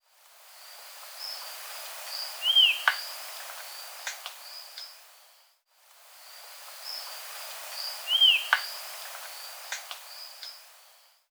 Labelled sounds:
Ochre-fronted Antpitta (Grallaricula ochraceifrons)
- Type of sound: song
- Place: Yambrasbamba District (near Yambrasbamba), Bongará Province, Amazonas, Peru
- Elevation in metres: 2200
- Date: 2023-03-13 17:30